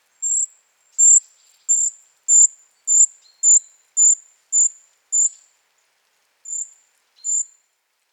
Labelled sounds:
Eurasian Treecreeper (Certhia familiaris)
- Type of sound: call
- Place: Kronberg (Taunus) Roter Hang (near Kronberg im Taunus), Darmstadt, Hessen, Germany
- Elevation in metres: 340
- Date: 2022-11-15 11:00
- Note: recorded at close range, bird foraging within mixed species flock (among others Blue tits Cyanistes caerueleus, Great tits Parus major)